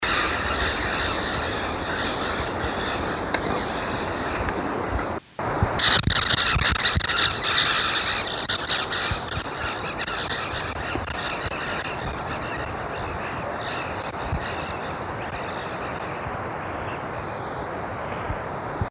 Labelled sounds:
White-breasted Parakeet (Pyrrhura albipectus)
- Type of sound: flight call
- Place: Zamora-Chinchipe: Río Bombuscaro, Ecuador
- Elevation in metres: 1000
- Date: 1994-10-23 7:00